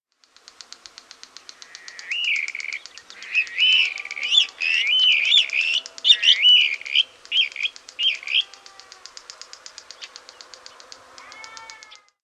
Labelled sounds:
Plumbeous Rail (Pardirallus sanguinolentus)
- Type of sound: ID certainty 100%. (Archiv. tape 541 side A track 21 seq. A)